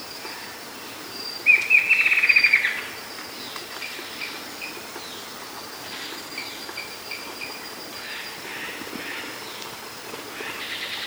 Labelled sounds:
Rufous-margined Antwren (Herpsilochmus rufimarginatus)